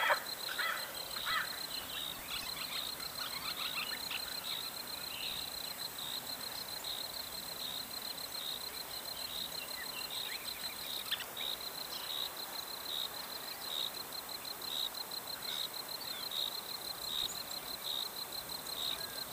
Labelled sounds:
Wild Turkey (Meleagris gallopavo)
- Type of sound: song